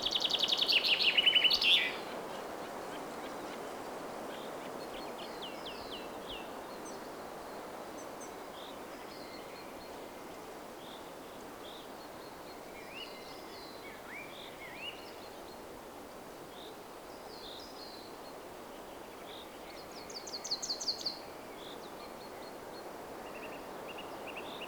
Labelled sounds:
Common Chaffinch (Fringilla coelebs)
- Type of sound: song